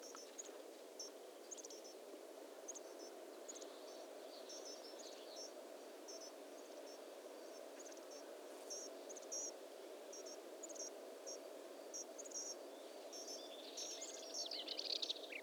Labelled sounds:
European Serin (Serinus serinus)
- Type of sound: flight call
- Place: Le Rove, Bouches-du-Rhône, Provence-Alpes-Côte d'Azur, France
- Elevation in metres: 60
- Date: 2020-05-04 08:30